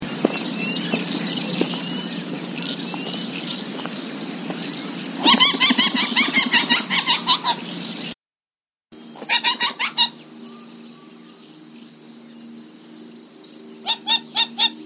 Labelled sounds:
Wattled Jacana (Jacana jacana)
- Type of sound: alarm call
- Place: Near Trinidad, along the road to Santa Cruz, Beni, Bolivia
- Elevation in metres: 125
- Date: 1997-02-18